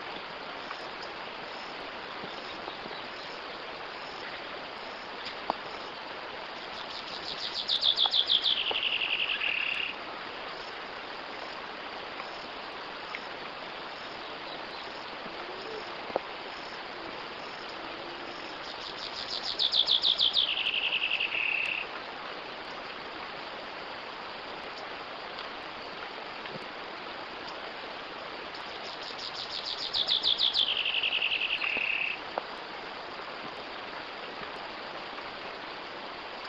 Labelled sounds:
Cone-billed Tanager (Conothraupis mesoleuca)
- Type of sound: song